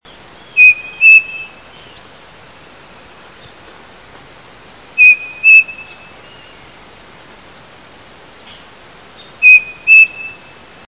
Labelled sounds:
Striped Cuckoo (Tapera naevia)
- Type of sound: song
- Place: Weg naar zee, Suriname
- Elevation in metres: 1
- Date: 1983-12-28